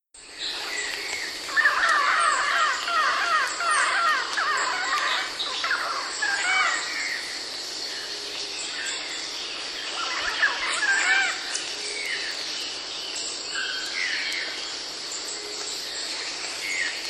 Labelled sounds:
Red-browed Amazon (Amazona rhodocorytha)
- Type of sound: call, duet, song, , duet song
- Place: APA Cairuçu, Paraty, Rio de Janeiro, Brazil
- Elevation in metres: 110
- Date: 2018-09-22 06:39